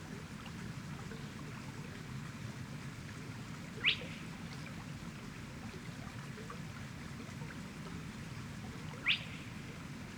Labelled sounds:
Spotted Crake (Porzana porzana)
- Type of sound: song